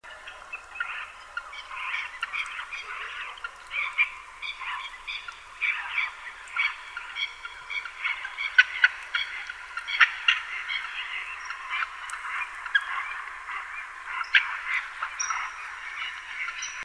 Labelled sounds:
Ferruginous Duck (Aythya nyroca)
- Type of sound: call, song
- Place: Gmina Puchaczów (near Nadrybie-Wieś), łęczyński, lubelskie, Poland
- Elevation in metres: 170
- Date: 2015-03-21 18:00
- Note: song of the male (4 males and 2 was present), and calls